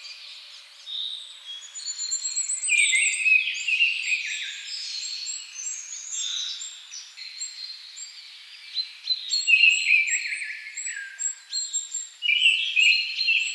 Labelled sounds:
Mistle Thrush (Turdus viscivorus)
- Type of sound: song